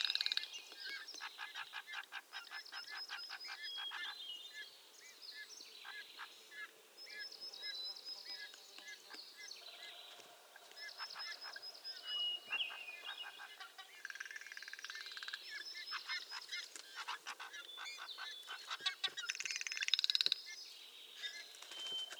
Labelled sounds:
Steller's Jay (Cyanocitta stelleri)
- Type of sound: call